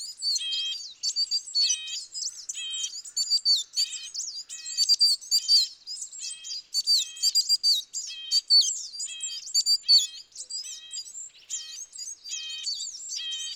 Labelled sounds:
Rufous-naped Tit (Periparus rufonuchalis)
- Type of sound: call